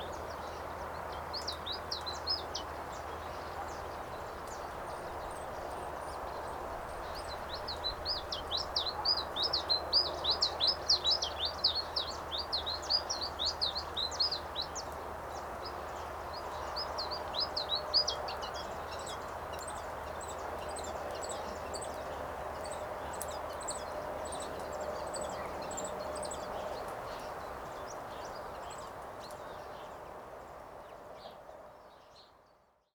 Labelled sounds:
Common Chiffchaff (Phylloscopus collybita)
- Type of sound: song